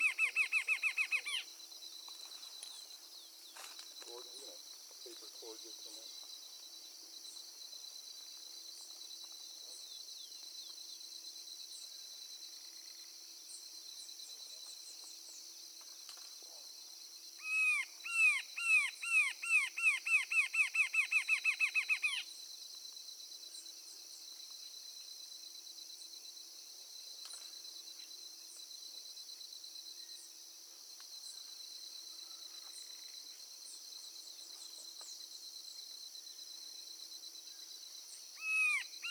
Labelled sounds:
Rufous-capped Antshrike (Thamnophilus ruficapillus)
- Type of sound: song